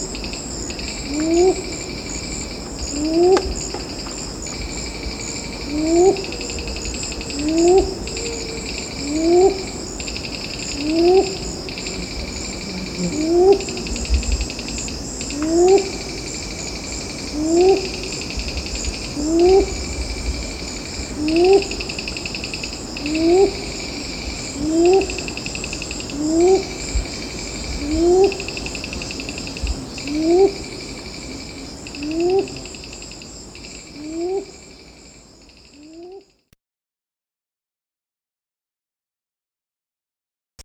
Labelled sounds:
Red-billed Ground Cuckoo (Neomorphus pucheranii)
- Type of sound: song